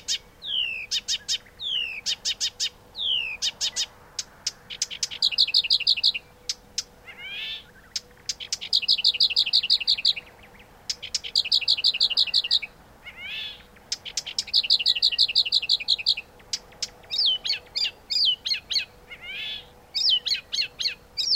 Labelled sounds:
Blyth's Reed Warbler (Acrocephalus dumetorum)
- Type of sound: song